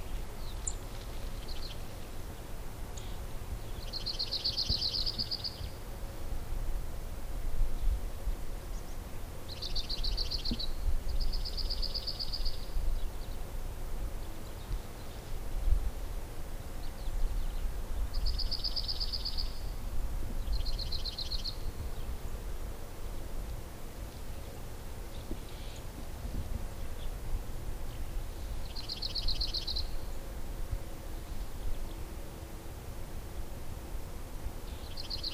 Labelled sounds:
Cirl Bunting (Emberiza cirlus)
- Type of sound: song